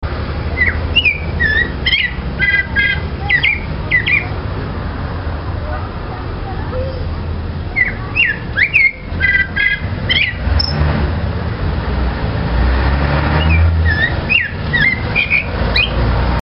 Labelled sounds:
Clay-colored Thrush (Turdus grayi)
- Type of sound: song
- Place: San Pedro Sacatepequez San Marcos Guatemala, Guatemala
- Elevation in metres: 4
- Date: 2012-06-01 3:01
- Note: Cenzontle de agua. Canto grabado en la ciudad de San Pedro Sacatepequez San Marcos Guatemala Centro America